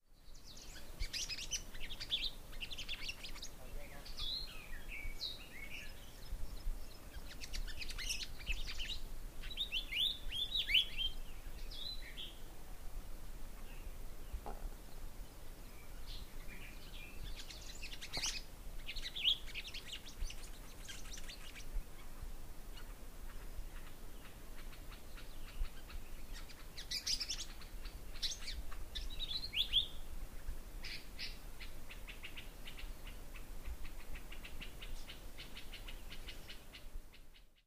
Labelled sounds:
African Paradise Flycatcher (Terpsiphone viridis)
- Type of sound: call
- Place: Ayn Hamran, Dhofar, Oman
- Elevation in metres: 90
- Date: 2014-12-05 10:30
- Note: Young male calling / subsonging from low perches in mesquite clump